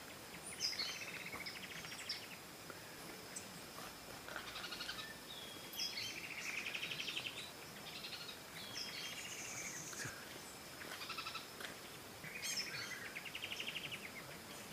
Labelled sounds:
Black-capped Antwren (Herpsilochmus atricapillus)
- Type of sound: call, song
- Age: adult
- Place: Parque Estadual da Serra Dourada, Mossâmedes, Goiás, Brazil
- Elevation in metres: 950
- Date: 2023-12-23 7:44
- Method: in the hand